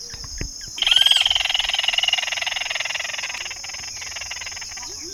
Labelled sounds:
Grey-breasted Crake (Laterallus exilis)
- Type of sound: alarm call
- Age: adult
- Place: Campestres, Goiás - Serra- da-Jiboia, Brazil
- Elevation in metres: 800
- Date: 2021-09-15 08:00
- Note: Área de brejo com tabela denso misturado á capim-braquiaria-do-brejo